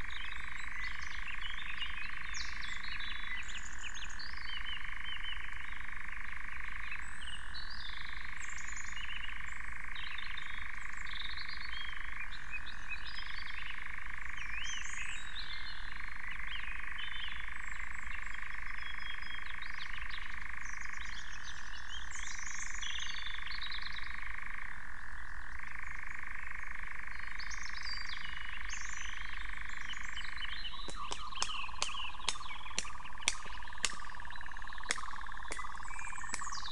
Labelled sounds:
European Nightjar (Caprimulgus europaeus)